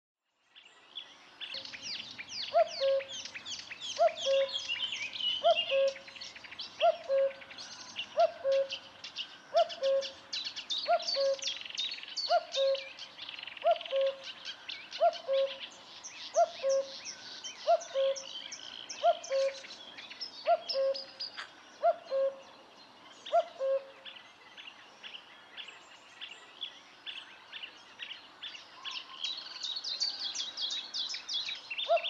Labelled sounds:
Common Cuckoo (Cuculus canorus)
- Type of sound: song
- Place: Mechels Broek, Mechelen, Antwerpen, Belgium
- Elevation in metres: 0
- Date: 2020-05-31 06:45